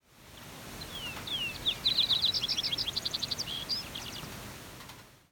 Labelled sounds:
Vesper Sparrow (Pooecetes gramineus)
- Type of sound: song
- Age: adult
- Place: Grouse lek, Jackson County, Colorado, United States
- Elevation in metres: 2600
- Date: 2020-05-04 5:37
- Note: natural vocalization from a sage brush